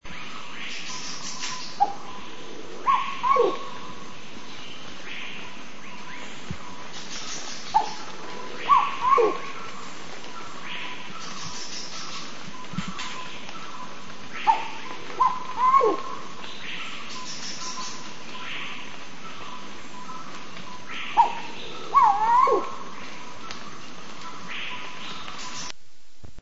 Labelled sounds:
Coral-billed Ground Cuckoo (Carpococcyx renauldi)
- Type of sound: call
- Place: Khao Yai National Park, Nakhon Ratchasima, Thailand